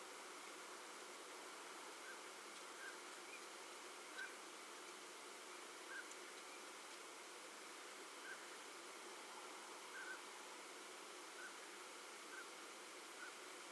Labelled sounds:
Northern Pintail (Anas acuta)
- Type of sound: nocturnal flight call
- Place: Coulaines, Sarthe, Pays de la Loire, France
- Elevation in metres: 50
- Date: 2021-04-08 01:00
- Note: Avec une Sarcelle d'hiver